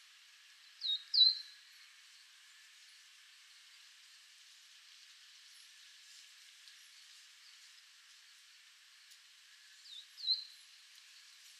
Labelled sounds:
Verdin (Auriparus flaviceps)
- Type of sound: song